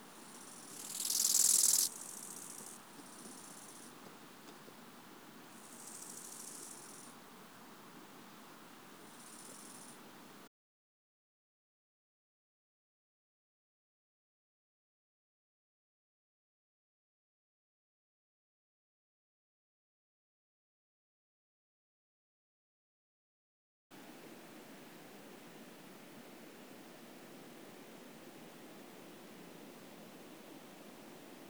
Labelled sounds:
Eisentraut's Bow-winged Grasshopper (Chorthippus eisentrauti)
- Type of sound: calling song